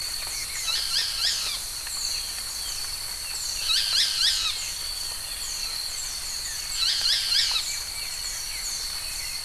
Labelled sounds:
Boat-billed Flycatcher (Megarynchus pitangua)
- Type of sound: call
- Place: Boa Nova humid area, Bahia, Brazil
- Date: 2004-02-05 05:00
- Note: ID certainty 100%. (Archiv. tape 307 side A track 46 seq. C)